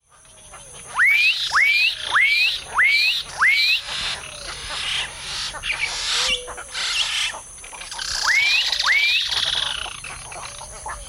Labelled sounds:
Black-capped Donacobius (Donacobius atricapilla)
- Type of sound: song
- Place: Modulos de Apure, Venezuela
- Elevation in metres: 90